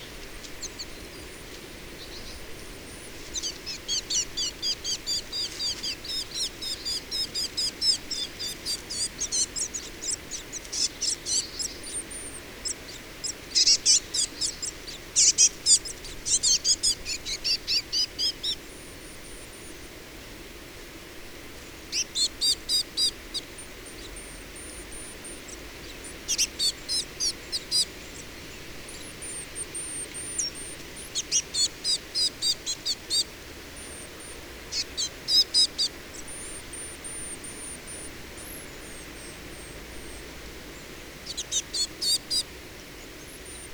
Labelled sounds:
Eurasian Blue Tit (Cyanistes caeruleus)
- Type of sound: fightin